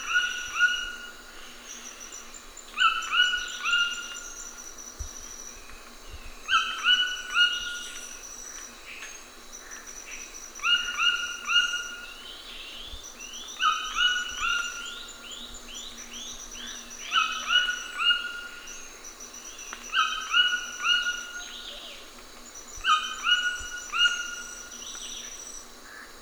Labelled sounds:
White-throated Toucan (Ramphastos tucanus)
- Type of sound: song